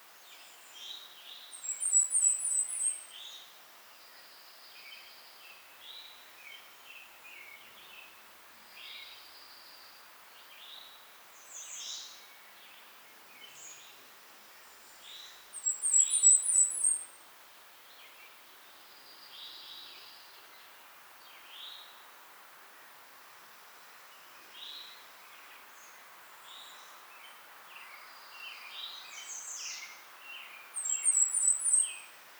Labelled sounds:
Blackburnian Warbler (Setophaga fusca)
- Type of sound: song